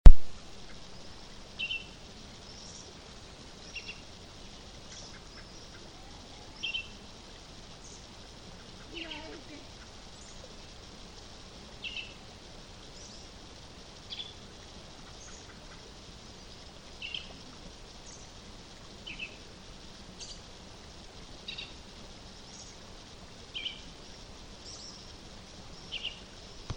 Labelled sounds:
Black-hooded Thrush (Turdus olivater)
- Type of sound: song
- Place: Buenos Aires, Morán, Lara, Venezuela
- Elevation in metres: 1800
- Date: 2015-12-18 16:53
- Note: Grabación original, dosel de pinos